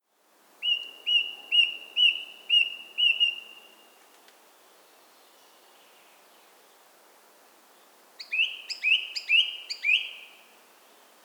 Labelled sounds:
Song Thrush (Turdus philomelos)
- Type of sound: song
- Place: Saint-Jean-du-Bruel, Aveyron, Occitanie, France
- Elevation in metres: 750
- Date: 2019-06-22 09:00